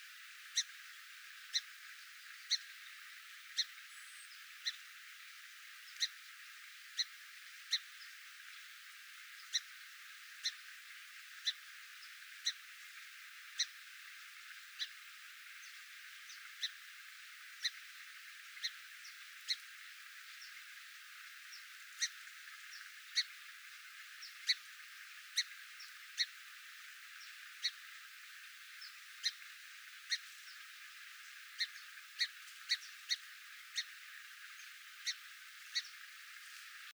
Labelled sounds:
Song Sparrow (Melospiza melodia)
- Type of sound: call